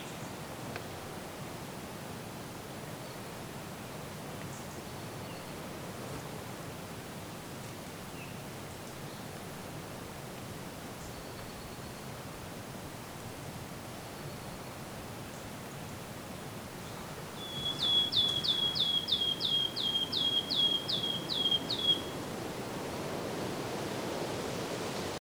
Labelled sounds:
Wood Warbler (Phylloscopus sibilatrix)